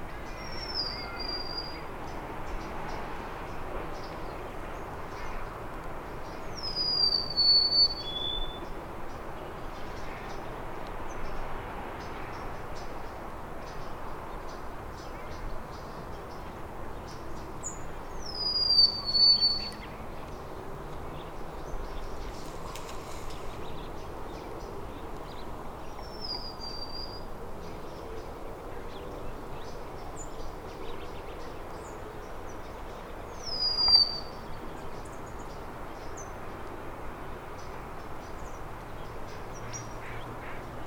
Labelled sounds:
Golden-crowned Sparrow (Zonotrichia atricapilla)
- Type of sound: song